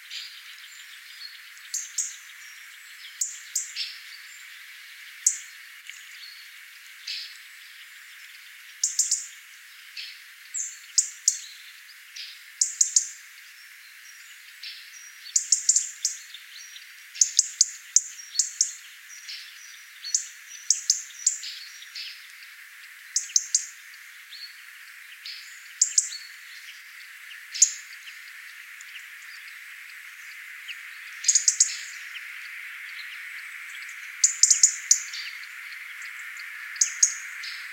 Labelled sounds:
European Robin (Erithacus rubecula)
- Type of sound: call